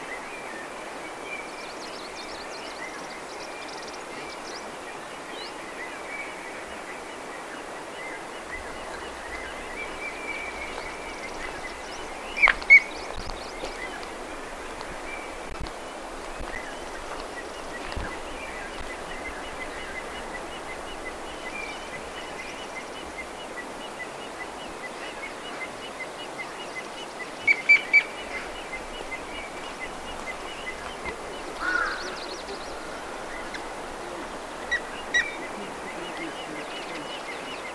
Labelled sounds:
Grey-headed Woodpecker (Picus canus)
- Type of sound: call